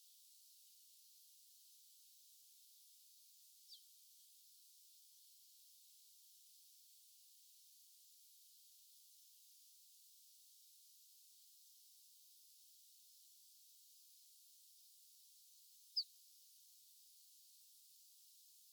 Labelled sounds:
Ortolan Bunting (Emberiza hortulana)
- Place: Arrondissement de Château-Gontier (near Renazé), Mayenne, Pays de la Loire, France
- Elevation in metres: 90
- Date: 2022-09-10 03:30